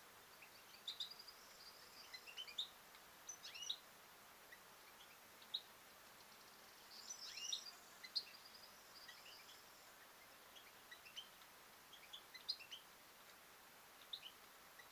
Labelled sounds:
European Goldfinch (Carduelis carduelis)